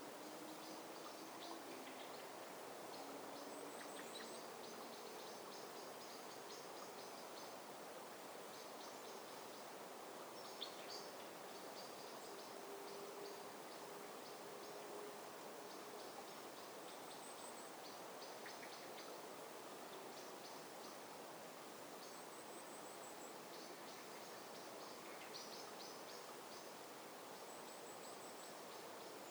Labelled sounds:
Common Blackbird (Turdus merula)